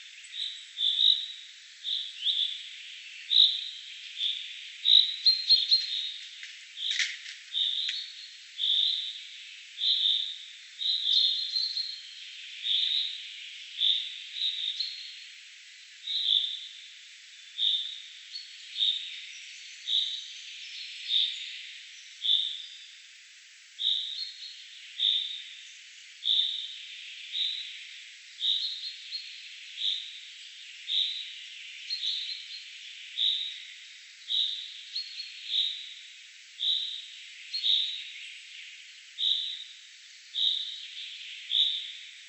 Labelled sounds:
Common Chaffinch (Fringilla coelebs)